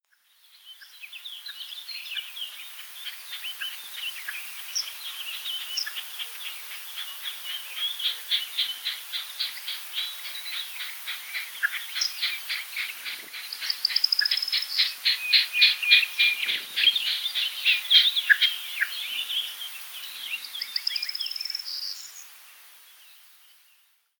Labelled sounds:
Red-legged Partridge (Alectoris rufa)
- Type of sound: song
- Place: Castelo Rodrigo, Figueira de Castelo Rodrigo, Guarda, Portugal
- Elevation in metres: 700
- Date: 2015-06-07 12:21